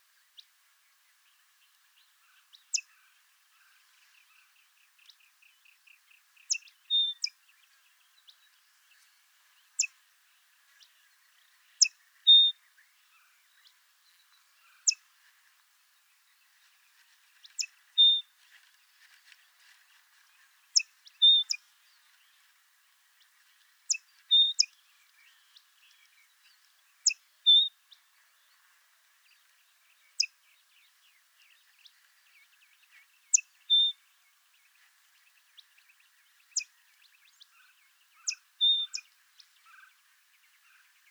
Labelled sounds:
Rufous-winged Sparrow (Peucaea carpalis)
- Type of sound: song